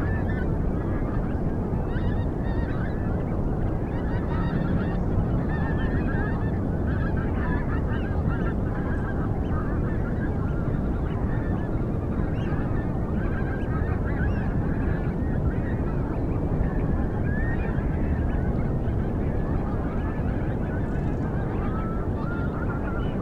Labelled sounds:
Pink-footed Goose (Anser brachyrhynchus)